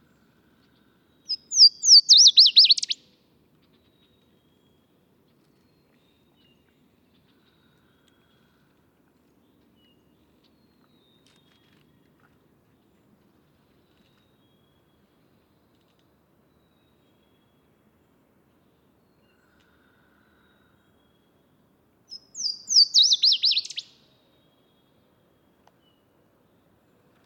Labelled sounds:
Louisiana Waterthrush (Parkesia motacilla)
- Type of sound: song